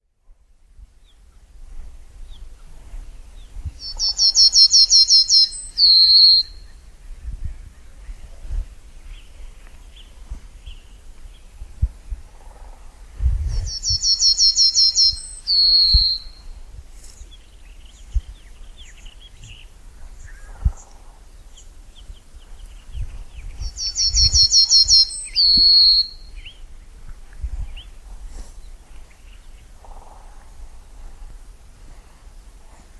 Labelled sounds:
Pine Bunting (Emberiza leucocephalos)
- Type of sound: song
- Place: Mongolia Mongonmorit, Tov, Mongolia
- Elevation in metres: 1800
- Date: 2013-05-09 06:30